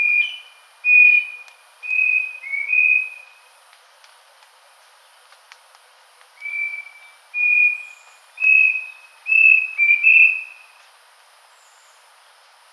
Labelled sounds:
Brush Cuckoo (Cacomantis variolosus)
- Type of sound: song